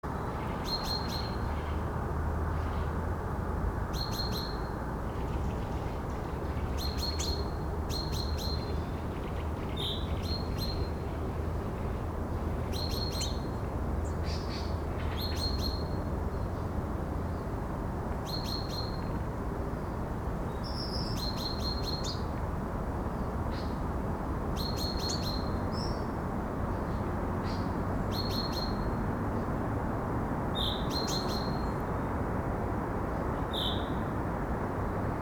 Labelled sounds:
Common Chaffinch (Fringilla coelebs)
- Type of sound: alarm call, call
- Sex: female
- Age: adult, juvenile
- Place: Botanicheskiy sad (near Cheboksary), Gorod Cheboksary, Chuvashia Republic, Russian Federation
- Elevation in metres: 170
- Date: 2023-06-28 10:00